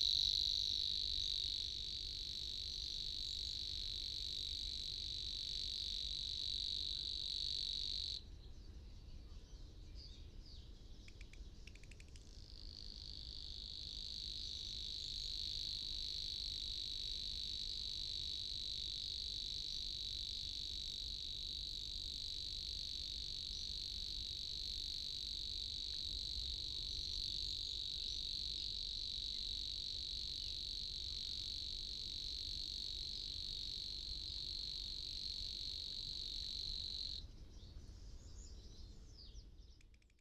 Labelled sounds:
Savi's Warbler (Locustella luscinioides)
- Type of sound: song